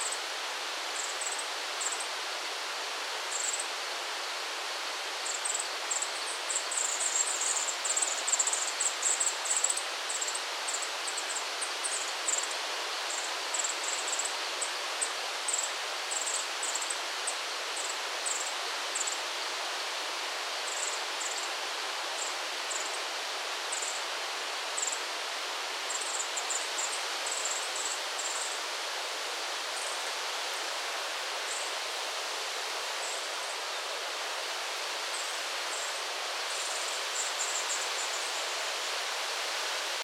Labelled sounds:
Spectacled Tetraka (Xanthomixis zosterops)